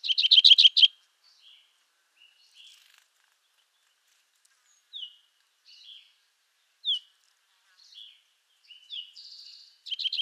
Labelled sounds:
Olive Warbler (Peucedramus taeniatus)